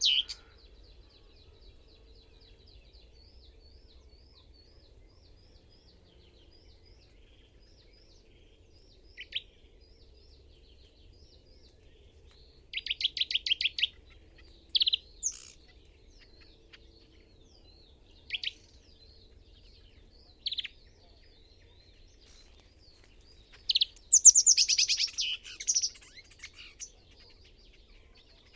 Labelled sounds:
Marsh Warbler (Acrocephalus palustris)
- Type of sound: song